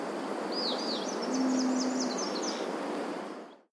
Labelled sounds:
Long-wattled Umbrellabird (Cephalopterus penduliger)
- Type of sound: song
- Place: Un Poco del Choco, Pichincha, Ecuador
- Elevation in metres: 1700
- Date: 2015-02-14 08:00
- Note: A bird calling from a tree top